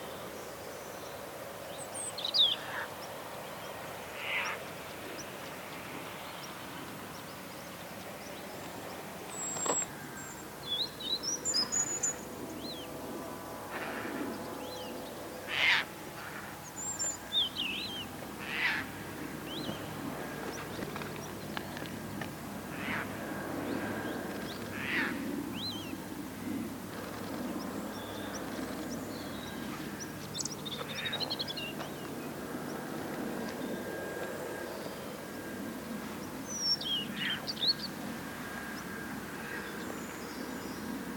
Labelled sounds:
Caspian Tern (Hydroprogne caspia)
- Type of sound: call, flight call
- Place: Sint Philipsland, Tholen, Zeeland, Netherlands
- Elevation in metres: 0
- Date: 2023-09-17 09:15